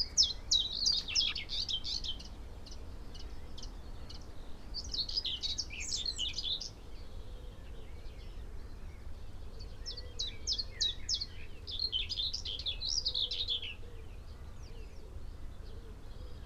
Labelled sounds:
Common Chiffchaff (Phylloscopus collybita)